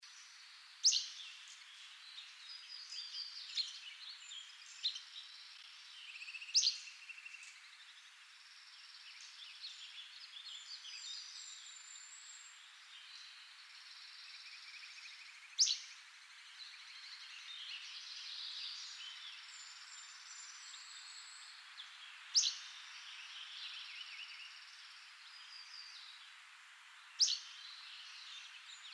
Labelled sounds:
Hammond's Flycatcher (Empidonax hammondii)
- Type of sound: call, song
- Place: United States Crane Flat, Yosemite National Park, Mariposa, California, United States
- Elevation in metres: 1800
- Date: 1995-07-06 06:00